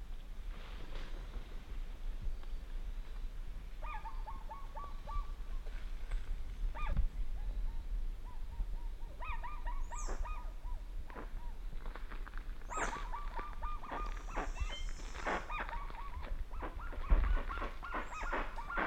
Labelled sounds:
Yungas Guan (Penelope bridgesi)